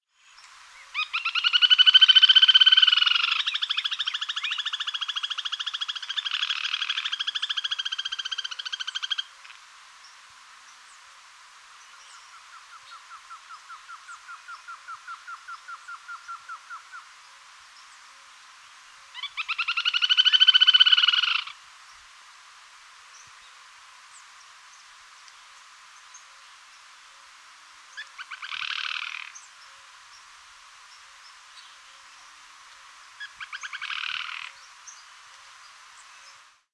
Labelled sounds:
Cinereous-breasted Spinetail (Synallaxis hypospodia)
- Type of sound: song
- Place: Morro de Calzada, San Martín, Peru
- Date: 2008-01-01 10:15
- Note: ID certainty 100%. (Archiv. tape 524 side A track 114 seq. A)